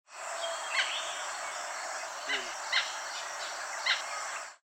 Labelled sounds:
Giant Kingfisher (Megaceryle maxima)
- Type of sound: call
- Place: Abuko Nature Reserve, Gambia
- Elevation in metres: 10
- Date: 2018-06-19 6:45